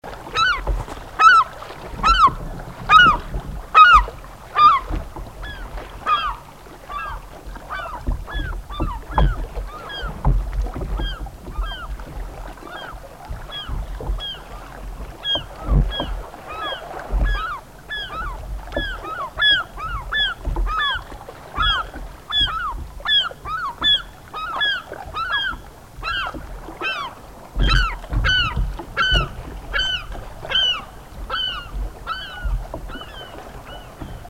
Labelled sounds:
Glaucous-winged Gull (Larus glaucescens)
- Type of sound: call
- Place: British Columbia: Galley Bay, Desolation Sound, Canada
- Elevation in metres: 0
- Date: 2019-08-21 09:30
- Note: From group of 5 adults in flight